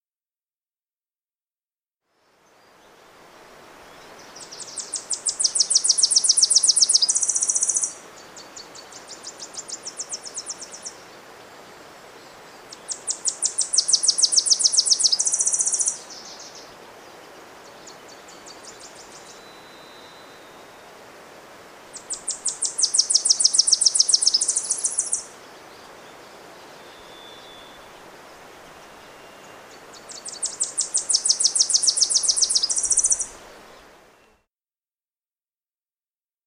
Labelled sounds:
Tennessee Warbler (Leiothlypis peregrina)
- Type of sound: song
- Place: Morfee Mountain, near Mackenzie, British Columbia, Canada
- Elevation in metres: 1500
- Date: 2016-06-25 13:30
- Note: Recorded ~2/3 of the way up the Morfee Mountain Road (in the "Avalanche Zone" area) in mixed forest two Tennessee Warblers can be heard calling (one is background)